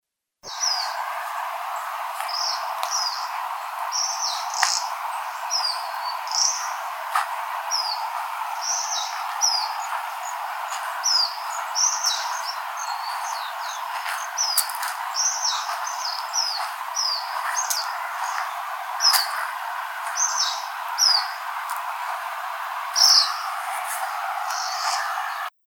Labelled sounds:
Black Phoebe (Sayornis nigricans)
- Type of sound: song
- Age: adult
- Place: Potrerillos, La Candelaria, Salta, Argentina
- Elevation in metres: 1100
- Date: 2023-03-03 11:00